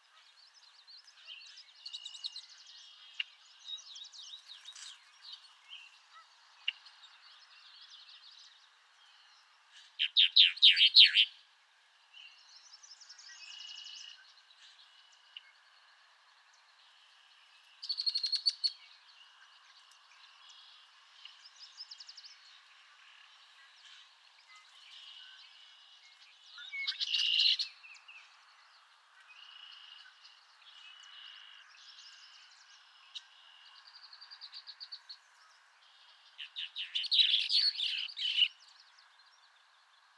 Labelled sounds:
Red-winged Blackbird (Agelaius phoeniceus)